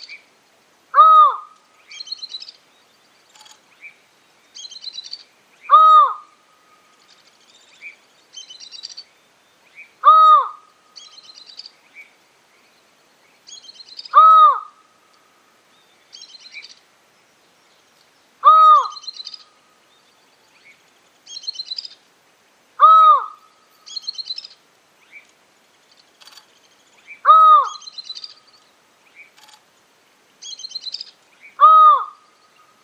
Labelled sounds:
Collared Forest Falcon (Micrastur semitorquatus)
- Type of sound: song